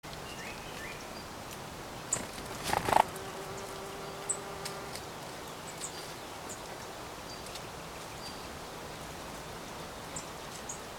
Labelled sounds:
Sakhalin Leaf Warbler (Phylloscopus borealoides)
- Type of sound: call
- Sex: male
- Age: adult
- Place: Mikhaylovskiy rayon, Primorskiy kray, Russian Federation
- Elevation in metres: 260
- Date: 2015-04-28 06:30
- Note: call on 6-10 sec